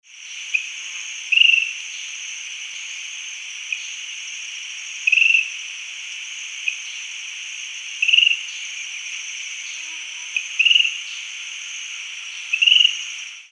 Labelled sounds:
Eared Pygmy Tyrant (Myiornis auricularis)
- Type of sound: song
- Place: PP Cruce Caballero, Misiones, Argentina